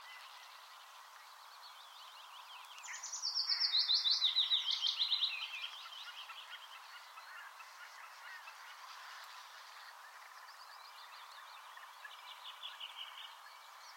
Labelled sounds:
Willow Warbler (Phylloscopus trochilus)
- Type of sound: song
- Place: Tisnessvingen, Tromsø, Troms, Norway
- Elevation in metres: 18
- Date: 2016-05-29 08:30
- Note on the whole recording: Sitting of top of Sand Martin colony singing. Zoom H5 and Telinga stereo handheld